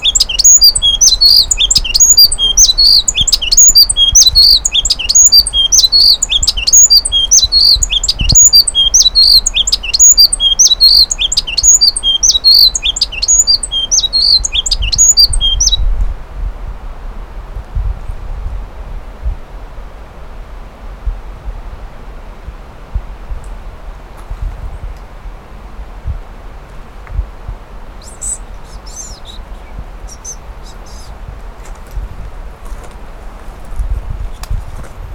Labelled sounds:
Timberline Wren (Thryorchilus browni)
- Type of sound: song